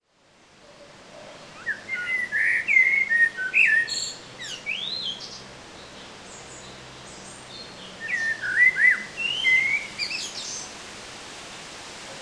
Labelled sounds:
Common Blackbird (Turdus merula)
- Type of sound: song
- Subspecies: azorensis
- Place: São José (near Ponta Delgada), Ponta Delgada, Azores, Portugal
- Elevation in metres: 40
- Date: 2015-07-01 13:00
- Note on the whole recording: In a city park